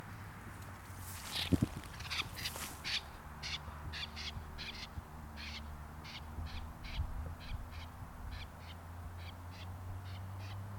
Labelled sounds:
Common Snipe (Gallinago gallinago)
- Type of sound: call, flight call
- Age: adult
- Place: Arrondissement de Quimper (near Quimper), Finistère, Bretagne, France
- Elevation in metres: 40
- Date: 2022-03-24 20:16
- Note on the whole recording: Take off under my feet in a retention basin